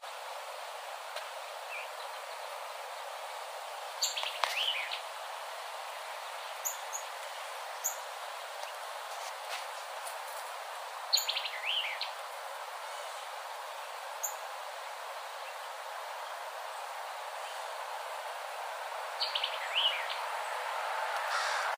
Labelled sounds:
White-eyed Vireo (Vireo griseus)
- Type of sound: call
- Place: Dover, Kent County, Delaware, United States
- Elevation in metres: 10
- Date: 2016-05-05 16:00